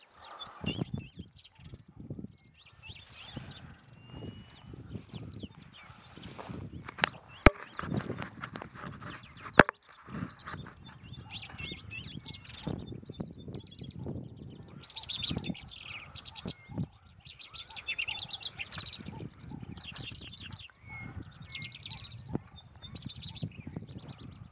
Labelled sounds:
Melodious Lark (Mirafra cheniana)
- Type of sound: song
- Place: Cypherwater, Brandfort, Free State, South Africa
- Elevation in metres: 1400
- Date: 2016-09-20 07:30
- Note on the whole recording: recorded with voice recorder. Birds displaying